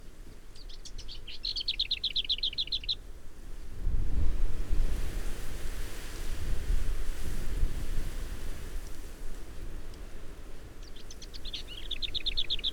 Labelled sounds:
Lesser Whitethroat (Curruca curruca)
- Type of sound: song
- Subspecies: curruca
- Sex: male
- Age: adult
- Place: Ryedale District, (near West Lutton), North Yorkshire, England, United Kingdom
- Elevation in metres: 100
- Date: 2020-05-24 06:50
- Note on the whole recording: Lesser whitethroat song ... dpa 4060s in parabolic to MixPre3 ... not edited ... background noise ... water irrigating system chuffing along in background